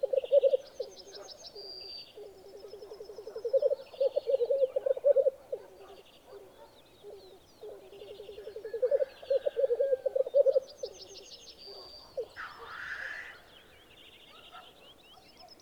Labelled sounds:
Black Grouse (Lyrurus tetrix)
- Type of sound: song